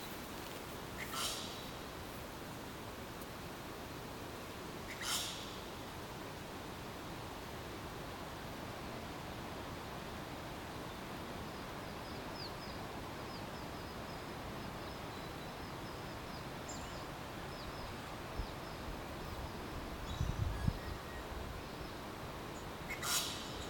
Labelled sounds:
Yellow Wattlebird (Anthochaera paradoxa)
- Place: Maria Island, Glamorgan-Spring Bay Council, Tasmania, Australia
- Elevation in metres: 30
- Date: 2024-01-08 14:00